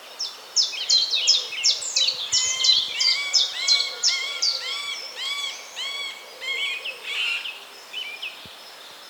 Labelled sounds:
Middle Spotted Woodpecker (Dendrocoptes medius)
- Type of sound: song
- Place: Camping Landgoed 't Hazenbos (near Haaksbergen), Haaksbergen, Overijssel, Netherlands
- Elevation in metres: 30
- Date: 2019-03-24 07:00